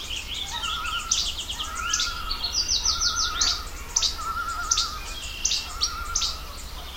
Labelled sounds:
Common Loon (Gavia immer)
- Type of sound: song
- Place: Foam Lake No. 276 (near Leslie), Division No. 10, Saskatchewan, Canada
- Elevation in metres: 550
- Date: 2013-06-07 04:01